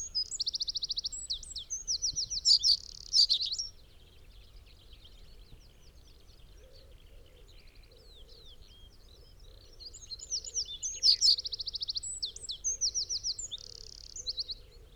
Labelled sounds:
Common Reed Bunting (Emberiza schoeniclus)
- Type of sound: song